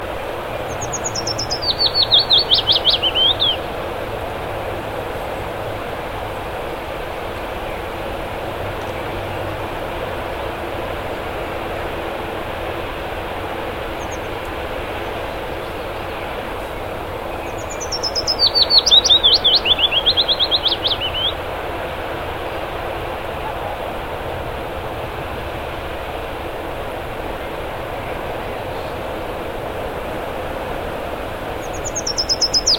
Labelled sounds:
Willow Warbler (Phylloscopus trochilus)
- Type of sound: song
- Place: Oostvoorne, Zuid-holland, Netherlands
- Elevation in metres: 0
- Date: 2011-05-01 12:30